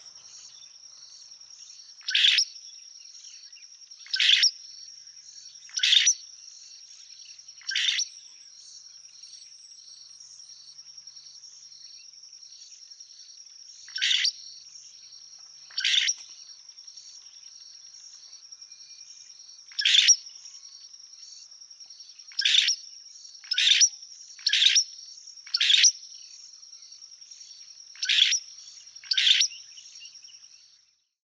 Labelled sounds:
Long-tailed Fiscal (Lanius cabanisi)
- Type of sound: call